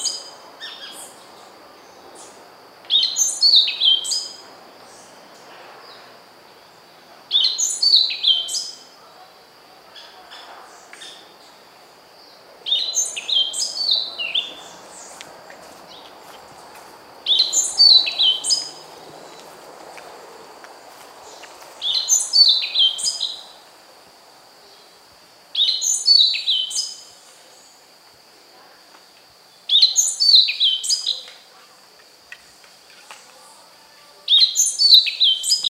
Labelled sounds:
Orange-billed Nightingale-Thrush (Catharus aurantiirostris)
- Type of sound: song